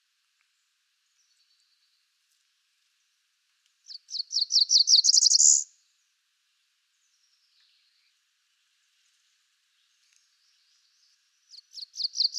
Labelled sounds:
Cerulean Warbler (Setophaga cerulea)
- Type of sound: song